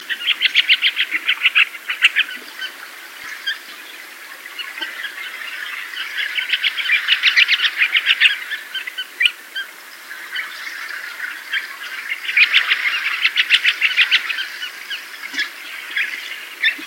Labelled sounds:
Sanderling (Calidris alba)
- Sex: female, male
- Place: Fredheim, Sassen, Svalbard, Norway
- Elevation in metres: 0
- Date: 2019-06-11 14:00
- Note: Some noise from waves filtered. Zoom F4 Telinga MK2